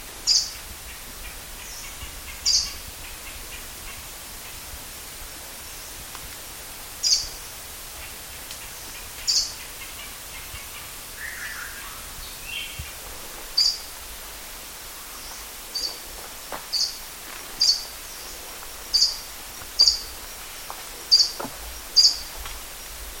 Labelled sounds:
Alström's Warbler (Phylloscopus soror)
- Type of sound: call
- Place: Bokor National Park, Kampot Province, Cambodia
- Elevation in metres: 950
- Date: 2016-02-12 08:00